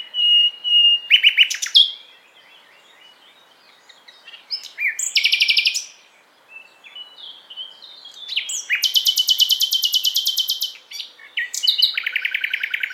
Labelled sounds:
Common Nightingale (Luscinia megarhynchos)
- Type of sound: song